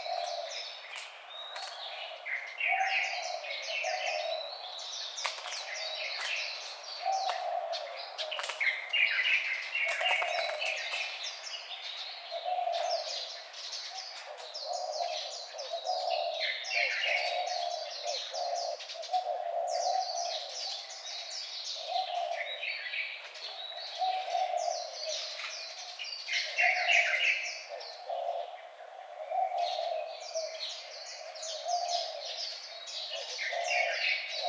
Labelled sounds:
Spotted Dove (Spilopelia chinensis)